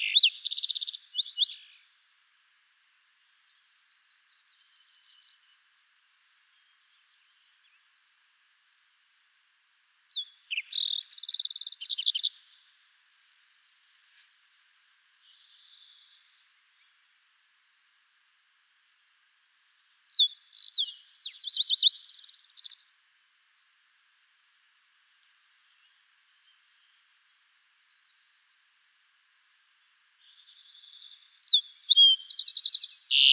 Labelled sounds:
Green-tailed Towhee (Pipilo chlorurus)
- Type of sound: song